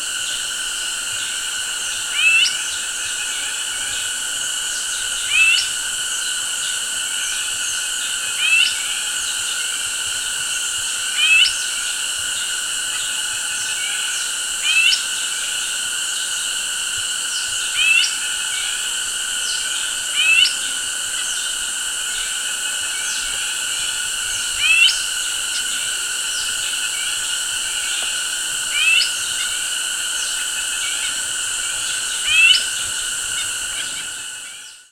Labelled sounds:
Olive Bulbul (Iole viridescens)
- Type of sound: song